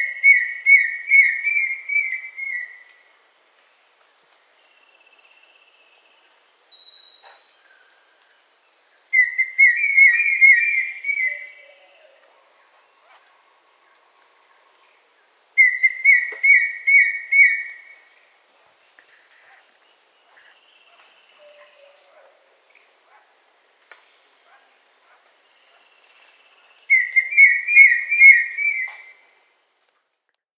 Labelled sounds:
White-shouldered Antbird (Percnostola melanoceps)
- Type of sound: song